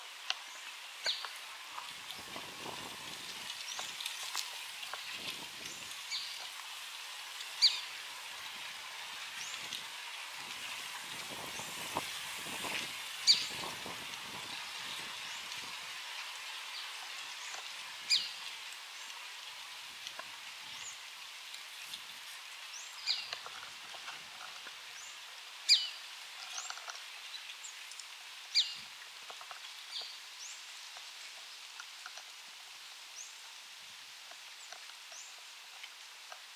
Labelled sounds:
Grey-rumped Treeswift (Hemiprocne longipennis)
- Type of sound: alarm call, flight call
- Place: Ciemas, Sukabumi Regency, West Java, Indonesia
- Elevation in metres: 110
- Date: 2023-10-12 12:30
- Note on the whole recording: High pass filter 150012db, noise reduction 4db, normalized to -3db